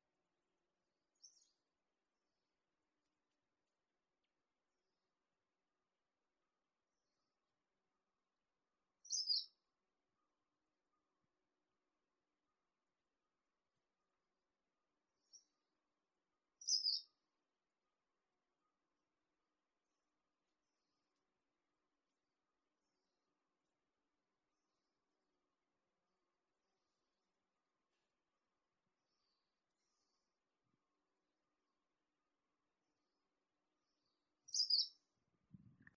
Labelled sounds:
Davison's Leaf Warbler (Phylloscopus intensior)